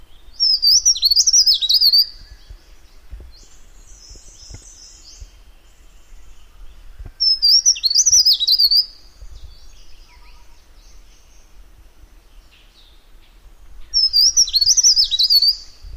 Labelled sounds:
Scaly-breasted Cupwing (Pnoepyga albiventer)
- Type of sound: song
- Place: Yongkola, Bhutan
- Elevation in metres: 1900
- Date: 2014-04-13 08:00